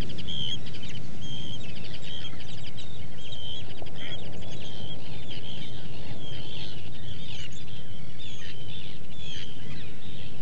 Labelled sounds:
Arctic Tern (Sterna paradisaea)
- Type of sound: flight call